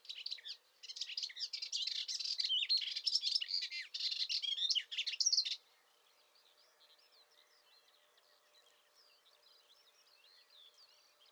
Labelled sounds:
Melodious Warbler (Hippolais polyglotta)
- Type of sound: song